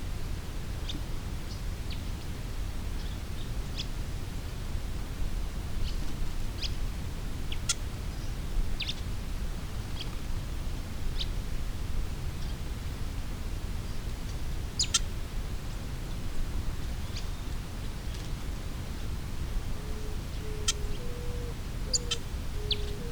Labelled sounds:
Cinereous Finch (Piezorina cinerea)
- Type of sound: call